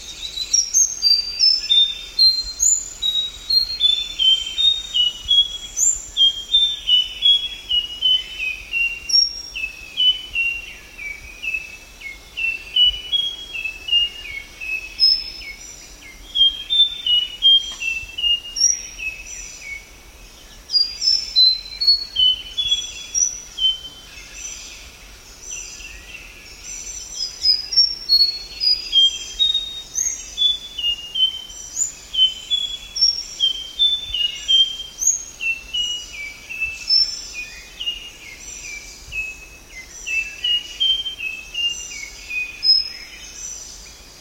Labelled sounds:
Northern Nightingale-Wren (Microcerculus philomela)
- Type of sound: song
- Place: La Ceiba Camp, Saslaya NP, BOSAWAS, Nicaragua
- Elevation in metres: 500
- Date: 2015-04-22 05:30
- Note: Virgin forest. Understory